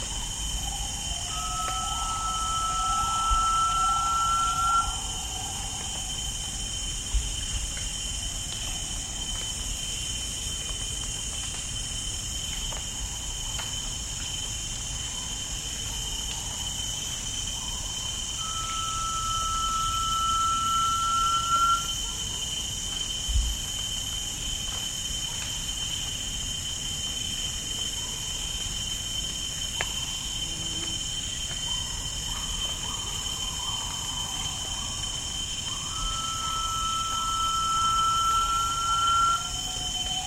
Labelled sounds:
Garnet Pitta (Erythropitta granatina)
- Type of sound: song